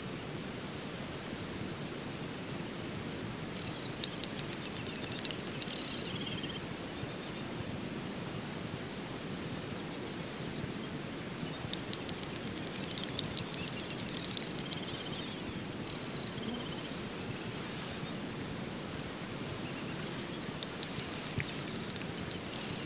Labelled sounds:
Great Snipe (Gallinago media)
- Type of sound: song